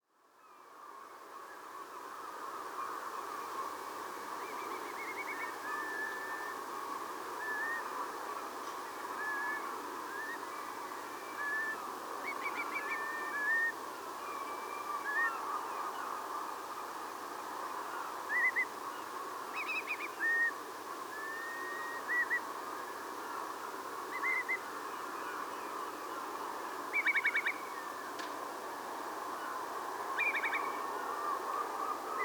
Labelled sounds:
Eurasian Whimbrel (Numenius phaeopus)
- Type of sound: nocturnal flight call
- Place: Hampden Park, East Sussex, United Kingdom
- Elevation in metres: 20
- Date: 2023-04-22 04:00